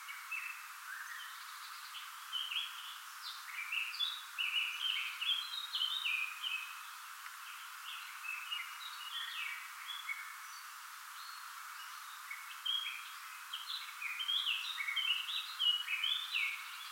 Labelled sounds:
Eurasian Blackcap (Sylvia atricapilla)
- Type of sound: song